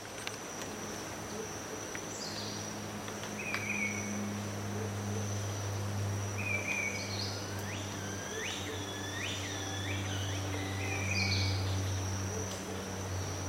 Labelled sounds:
Northern Barred Woodcreeper (Dendrocolaptes sanctithomae)
- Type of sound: song
- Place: La Ceiba, Departamento de Atlántida, Honduras
- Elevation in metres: 100
- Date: 2020-03-07 07:30